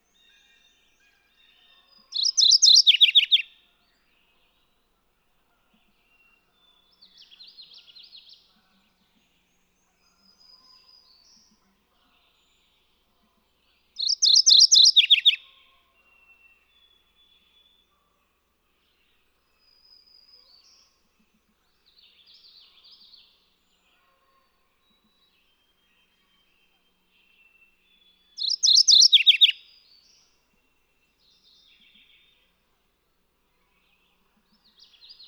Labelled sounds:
Mourning Warbler (Geothlypis philadelphia)
- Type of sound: song